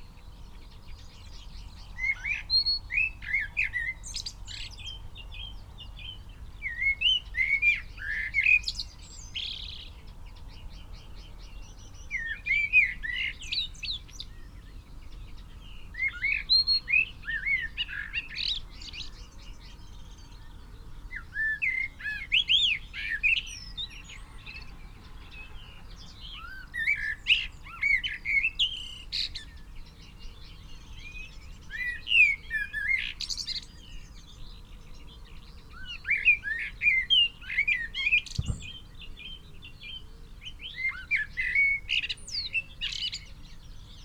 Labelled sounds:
Common Blackbird (Turdus merula)